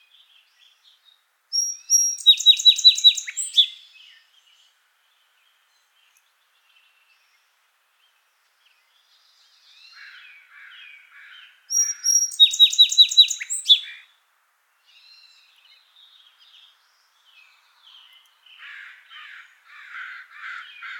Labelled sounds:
Song Sparrow (Melospiza melodia)
- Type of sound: song